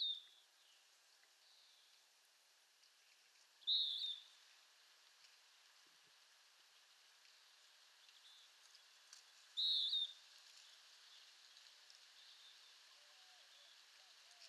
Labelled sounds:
Western Wood Pewee (Contopus sordidulus)
- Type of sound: call